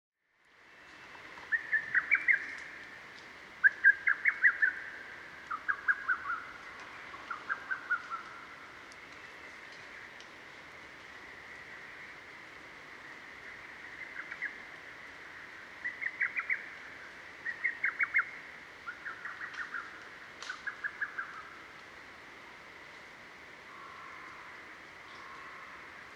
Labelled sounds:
Lesser Cuckoo (Cuculus poliocephalus)